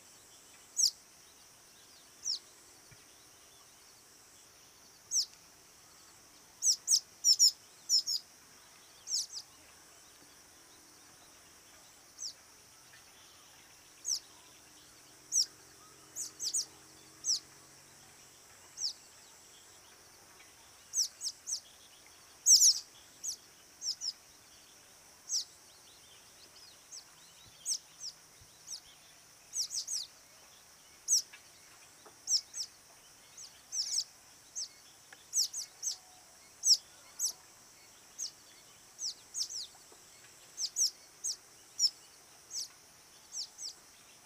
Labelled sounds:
Mascarene Martin (Phedina borbonica)
- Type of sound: flight call
- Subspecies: madagascariensis
- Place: Ankarafantsika NP, Mahajanga, Madagascar
- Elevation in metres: 90
- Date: 2023-10-07 17:30